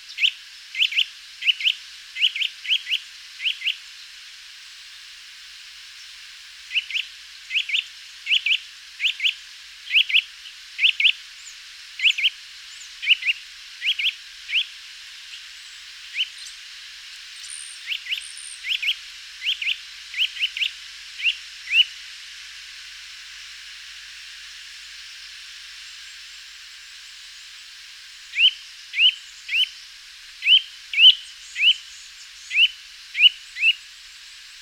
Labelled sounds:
Eurasian Nuthatch (Sitta europaea)
- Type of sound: call